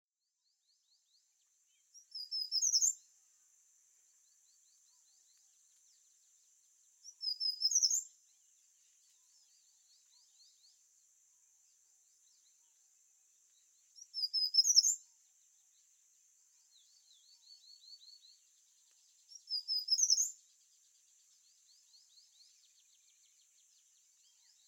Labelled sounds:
Cabanis's Wren (Cantorchilus modestus)
- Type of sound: song
- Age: adult
- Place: El Fortín, Pijijiapan, Chiapas, Mexico
- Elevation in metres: 10
- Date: 2013-08-02 15:30